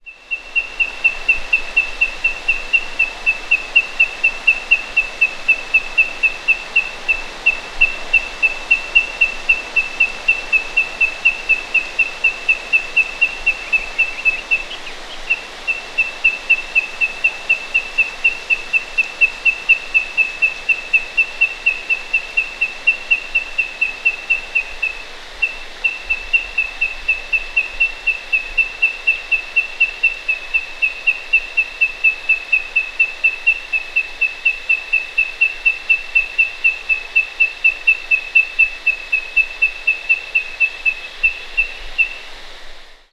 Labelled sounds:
White-throated Treecreeper (Cormobates leucophaea)
- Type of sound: song
- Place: Eugowra, Forbes Shire Council, New South Wales, Australia
- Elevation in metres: 320
- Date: 2012-12-20 08:00